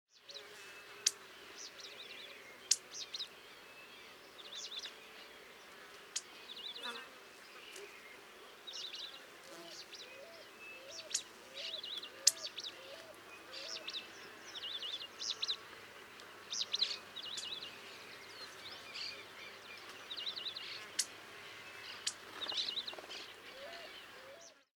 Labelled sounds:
Black-capped Warbling Finch (Microspingus melanoleucus)
- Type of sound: call
- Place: Miramar east side, Córdoba, Argentina
- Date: 2013-10-27 11:00